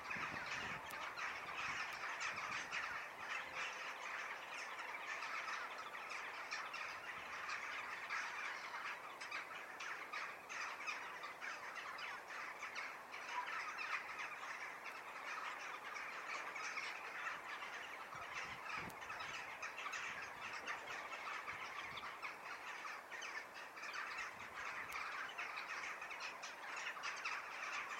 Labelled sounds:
Western Jackdaw (Coloeus monedula)